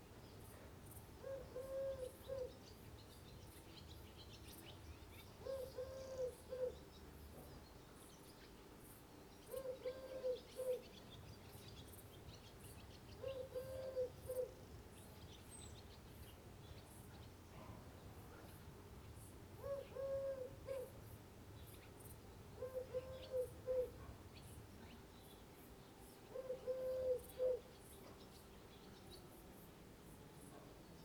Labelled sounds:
Eurasian Collared Dove (Streptopelia decaocto)
- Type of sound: song